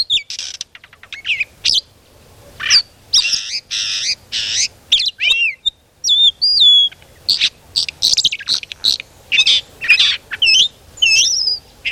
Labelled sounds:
Mocking Cliff Chat (Thamnolaea cinnamomeiventris)
- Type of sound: song